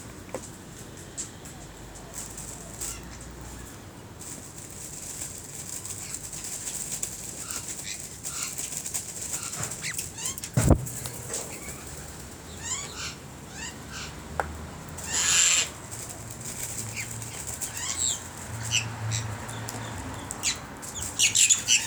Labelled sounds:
Australian White Ibis (Threskiornis molucca)
- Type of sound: call